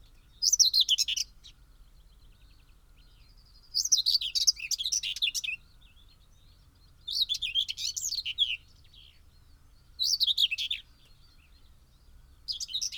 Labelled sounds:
Common Whitethroat (Curruca communis)
- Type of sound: song
- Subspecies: communis
- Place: Ryedale District (near Helperthorpe), North Yorkshire, England, United Kingdom
- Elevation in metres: 80
- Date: 2022-06-14 05:22